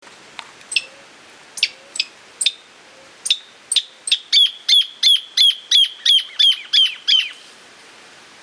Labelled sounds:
Orange-breasted Thornbird (Phacellodomus ferrugineigula)
- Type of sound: call, song
- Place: Araranguá, Araranguá, Santa Catarina, Brazil
- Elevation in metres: 10
- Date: 2011-08-20 09:30